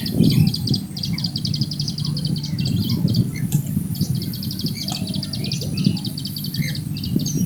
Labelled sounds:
Plain Prinia (Prinia inornata)
- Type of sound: call
- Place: Potheri Lake, Kanchipuram, Tamil Nadu, India
- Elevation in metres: 40
- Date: 2019-01-13 15:39